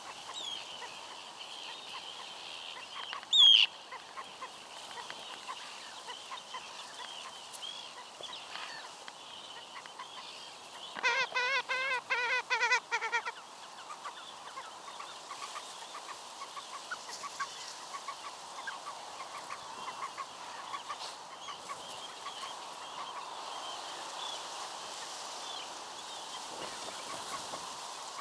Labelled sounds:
Horned Grebe (Podiceps auritus)
- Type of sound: song